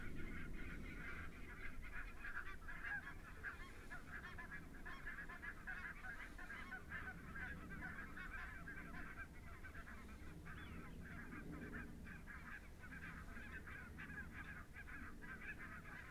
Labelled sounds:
Barnacle Goose (Branta leucopsis)
- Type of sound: call
- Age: adult
- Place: Caerlaverock WWT, Dumfriesshire, Scotland, United Kingdom
- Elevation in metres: 10
- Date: 2021-01-22 08:26
- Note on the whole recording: Barnacle geese call ... dap 4060s in parabolic to MixPre3 ... not edited ... background noise